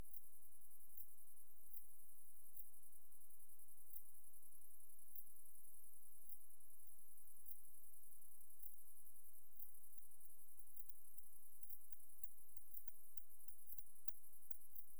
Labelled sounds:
Speckled Bush-cricket (Leptophyes punctatissima)
- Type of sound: calling song
- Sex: male
- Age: adult
- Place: Plasmolen, Riethorsterweg, Netherlands
- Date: 2020-08-21 22:13